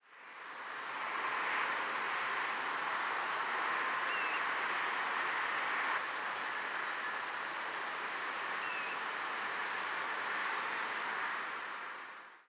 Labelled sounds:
Common Ringed Plover (Charadrius hiaticula)
- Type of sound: nocturnal flight call
- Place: Bielefeld, North Rhine-Westphalia, Germany
- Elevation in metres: 110
- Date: 2020-09-06 23:05